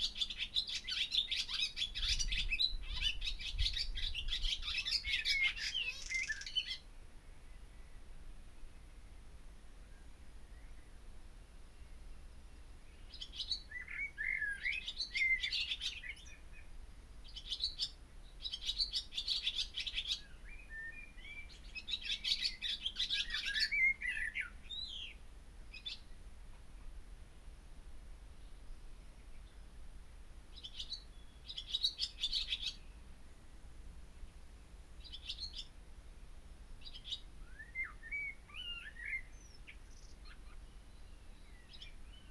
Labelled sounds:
Barn Swallow (Hirundo rustica)